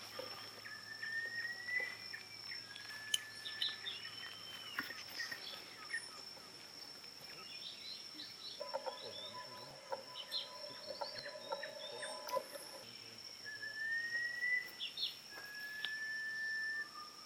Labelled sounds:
Eastern Striolated Puffbird (Nystalus striolatus)
- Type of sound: song
- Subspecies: torridus
- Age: adult
- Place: Sinop, Cascalheiras - Mato Grosso, Brazil
- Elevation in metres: 340
- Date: 2022-09-22 7:43
- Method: in the hand